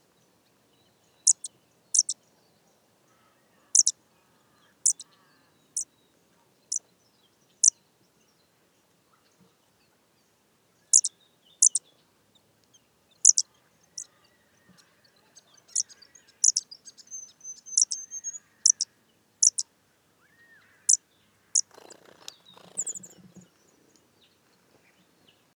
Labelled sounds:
Superb Fairywren (Malurus cyaneus)